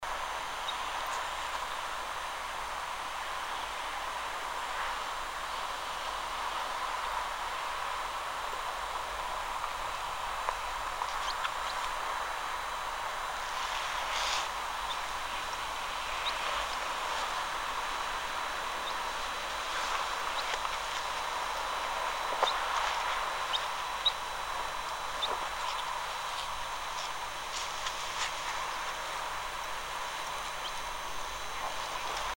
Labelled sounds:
New Zealand Pipit (Anthus novaeseelandiae)
- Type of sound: very quiet call notes whilst feeding
- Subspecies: aucklandicus
- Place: Enderby Island, New Zealand
- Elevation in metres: 25
- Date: 2000-11-26
- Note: sound taken off a video. This seems to be a very distinctive subspecies